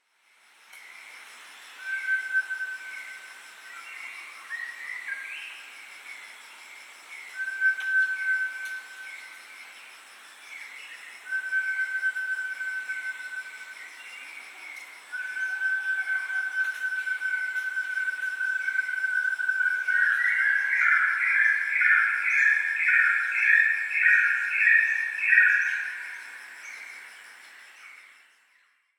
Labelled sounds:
Green-legged Partridge (Tropicoperdix chloropus)
- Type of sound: song
- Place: near Haew Suwat Waterfall, Khao Yai National Park, Thailand
- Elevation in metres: 650
- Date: 2016-04-26 07:30